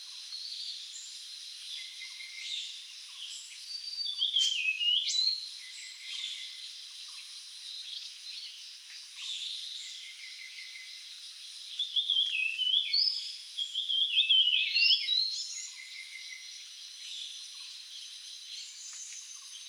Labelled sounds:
Mountain Fulvetta (Alcippe peracensis)
- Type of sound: song